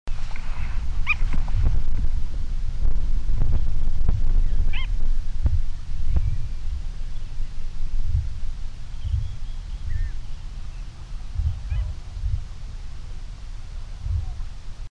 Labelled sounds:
Nordmann's Greenshank (Tringa guttifer)
- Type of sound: flight call
- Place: Sonadia Island, NW of Cox's Bazar, Chittagong Division, Bangladesh
- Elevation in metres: 0
- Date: 2015-02-15 10:05
- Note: The three "whock" calls are NG's. Bird at first approx. 70m away, then flying off and calls from progressively further away